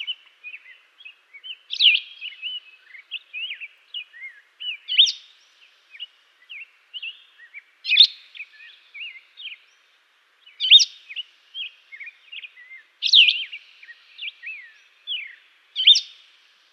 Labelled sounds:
Plumbeous Vireo (Vireo plumbeus)
- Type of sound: song